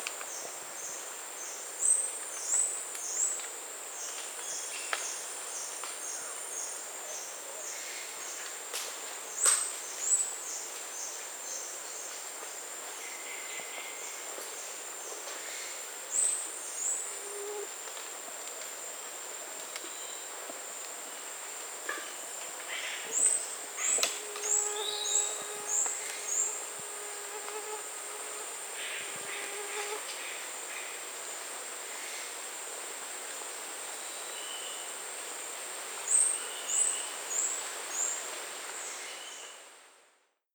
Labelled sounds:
Bar-breasted Piculet (Picumnus aurifrons)
- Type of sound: song
- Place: Santa Rita, Río Yavarí, Loreto, Peru
- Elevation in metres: 80
- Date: 2019-01-14